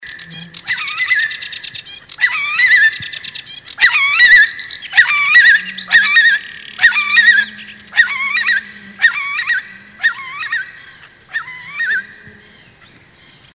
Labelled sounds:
Eurasian Curlew (Numenius arquata)
- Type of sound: alarm call
- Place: Akio, Finland
- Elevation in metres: 2
- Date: 1982-06-29
- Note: Ref. tape B 291-294